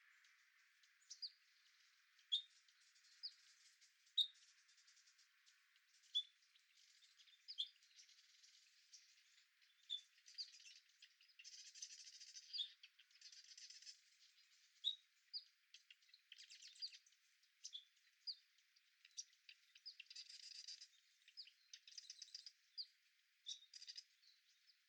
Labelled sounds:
Marsh Wren (Cistothorus palustris)
- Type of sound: song